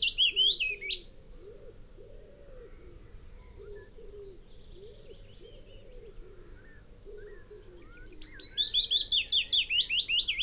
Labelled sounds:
Willow Warbler (Phylloscopus trochilus)
- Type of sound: song